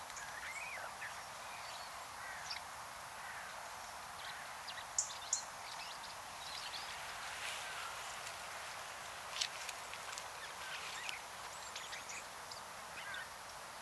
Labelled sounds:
Common Blackbird (Turdus merula)
- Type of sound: subsong